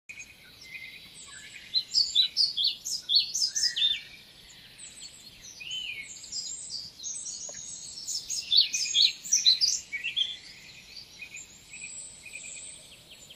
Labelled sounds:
European Pied Flycatcher (Ficedula hypoleuca)
- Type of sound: song
- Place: Oder-Spree (near Storkow (Mark)), Brandenburg, Germany
- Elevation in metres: 50
- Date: 2018-04-17 06:17